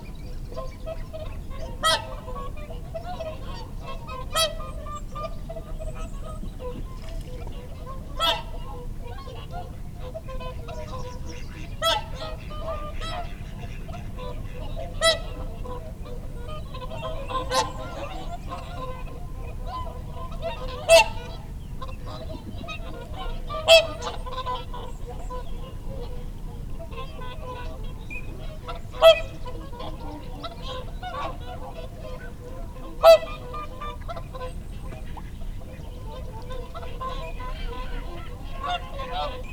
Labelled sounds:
Whooper Swan (Cygnus cygnus)